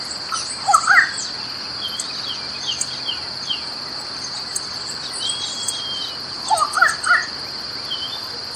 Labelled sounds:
Sungrebe (Heliornis fulica)
- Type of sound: song
- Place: Setor Samambaia, mata seca, perto da UFG-Agronomia, Goiânia-Goiás, Brazil
- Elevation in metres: 750
- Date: 2019-03-25 6:33